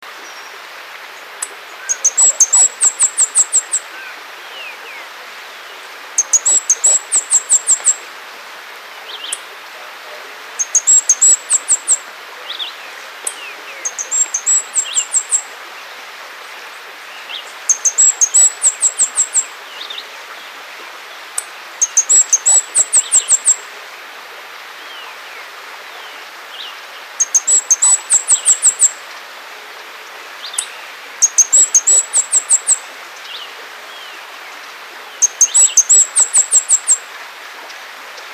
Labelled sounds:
Sao Francisco Sparrow (Arremon franciscanus)
- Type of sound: song
- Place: 5km south of Palmeiras, BA, Brazil
- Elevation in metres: 730
- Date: 2010-02-08